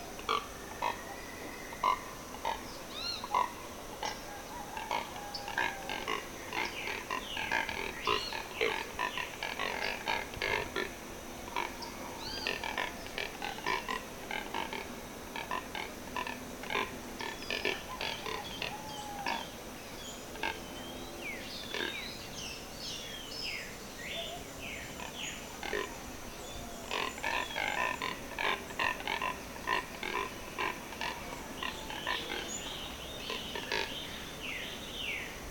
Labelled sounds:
Neotropic Cormorant (Nannopterum brasilianum)
- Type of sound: call